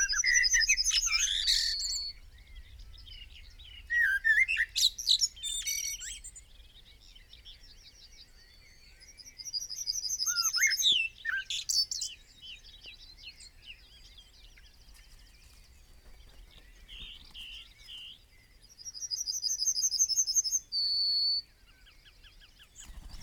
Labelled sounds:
Yellowhammer (Emberiza citrinella)
- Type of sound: song